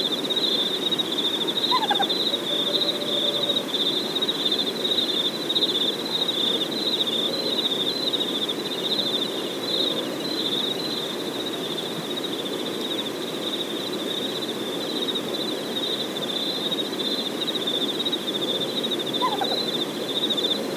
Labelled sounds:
Western Screech Owl (Megascops kennicottii)